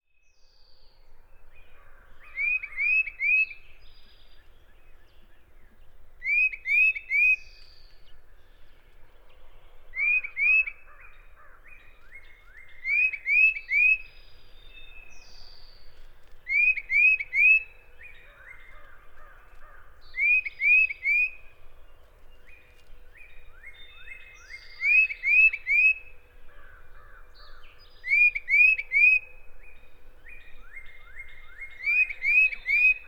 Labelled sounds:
Tufted Titmouse (Baeolophus bicolor)
- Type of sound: song
- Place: Sewanee, Franklin County, Tennessee, United States
- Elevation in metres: 580
- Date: 2008-03-09 08:51